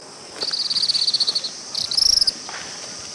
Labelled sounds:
Tropical Kingbird (Tyrannus melancholicus)
- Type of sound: call
- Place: San Blas area, Nayarit 0 -, Mexico
- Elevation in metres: 50
- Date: 2002-04-01 17:30